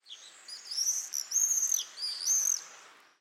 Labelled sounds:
Common Swift (Apus apus)
- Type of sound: flight call
- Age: adult
- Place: Gmina Jerzmanowa (near Jaczów), Powiat głogowski, Dolnośląskie, Poland
- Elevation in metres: 130
- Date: 2023-06-26 13:30
- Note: village church